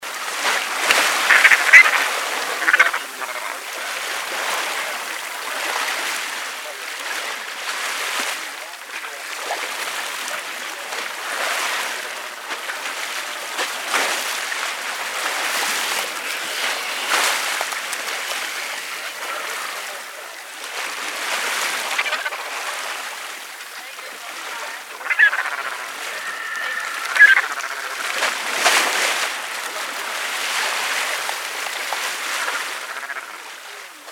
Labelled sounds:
Antipodean Albatross (Diomedea antipodensis)
- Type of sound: call
- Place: South Bay, approx 7 km S, near Kaikoura, South Island, New Zealand
- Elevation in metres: -30
- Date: 2015-11-20 10:00
- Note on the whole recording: Aggressive vocalizations from an adult-plumaged (gibsoni-type?) bird as it squabbled with Macronectes over chum bait dragging behind boat. Wave noise and some talking